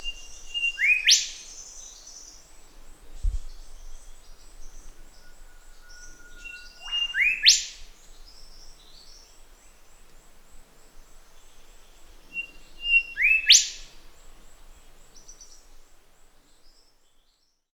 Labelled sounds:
Australian Golden Whistler (Pachycephala pectoralis)
- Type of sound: song
- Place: Lamington National Park (near O'reilly), Queensland, Australia
- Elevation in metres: 900
- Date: 2012-12-20 08:00